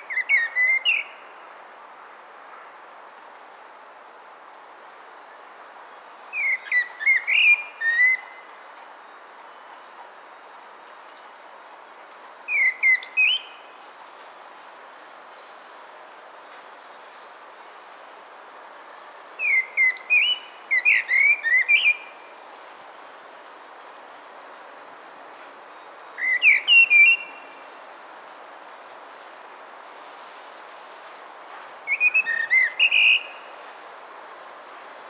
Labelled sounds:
Common Blackbird (Turdus merula)
- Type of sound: song